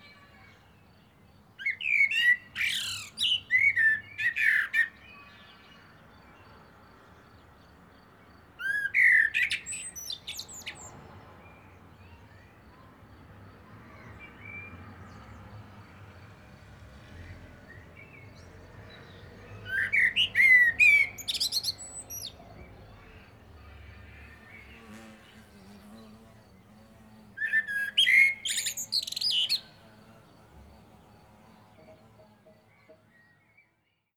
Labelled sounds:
Common Blackbird (Turdus merula)
- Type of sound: song